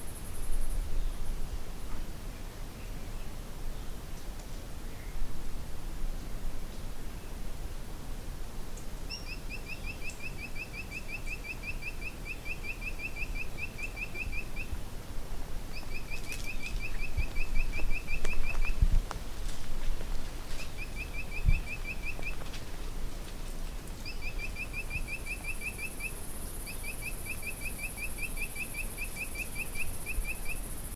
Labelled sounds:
Piratic Flycatcher (Legatus leucophaius)
- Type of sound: song